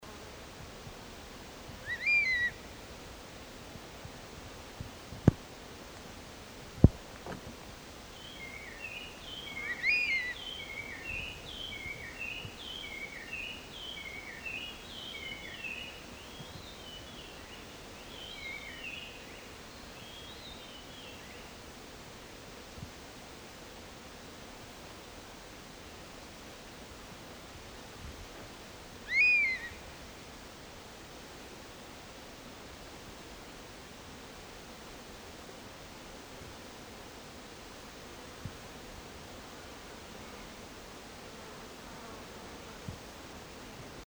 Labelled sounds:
Black Hawk-Eagle (Spizaetus tyrannus)
- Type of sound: call
- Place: Rio Bravo Research Area, Orange Walk Dist., Belize
- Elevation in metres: 100
- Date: 1994-02-17
- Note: Natural calls in flight